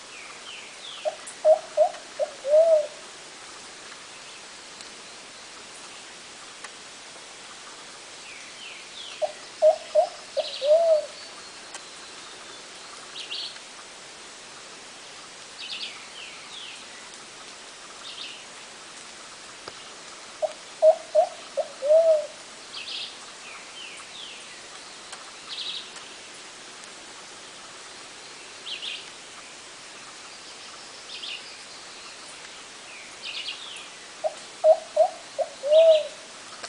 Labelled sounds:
Plumbeous Pigeon (Patagioenas plumbea)
- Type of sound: song
- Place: Praia Grande, Santa Catarina, Brazil
- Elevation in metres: 800
- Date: 2011-11-27 05:59